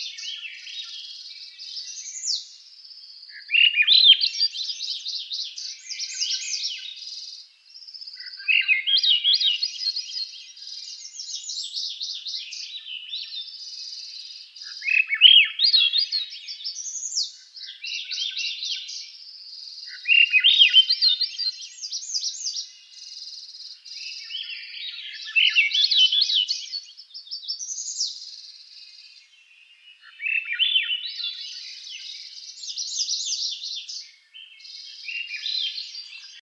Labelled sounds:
Swainson's Thrush (Catharus ustulatus)
- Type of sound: song